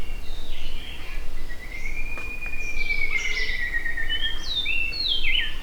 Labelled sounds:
Ivory-billed Woodcreeper (Xiphorhynchus flavigaster)
- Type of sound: song
- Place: Pooks Hill Lodge (near Springfield), Cayo District, Belize
- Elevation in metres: 90
- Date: 2023-04-21 06:02